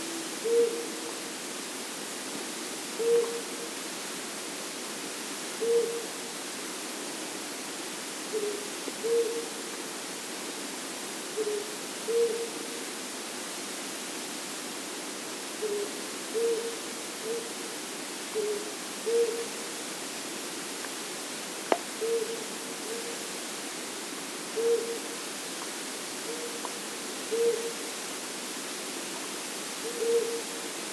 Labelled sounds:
Flammulated Owl (Psiloscops flammeolus)
- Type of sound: call